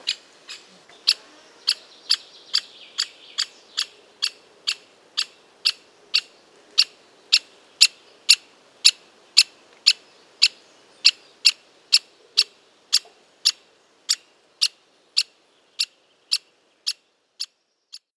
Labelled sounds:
Great Spotted Woodpecker (Dendrocopos major)
- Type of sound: begging call